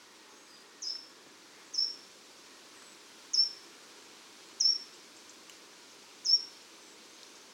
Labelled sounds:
Short-toed Treecreeper (Certhia brachydactyla)
- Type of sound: call
- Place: Théville, Manche, Normandie, France
- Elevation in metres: 70
- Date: 2020-11-09 10:00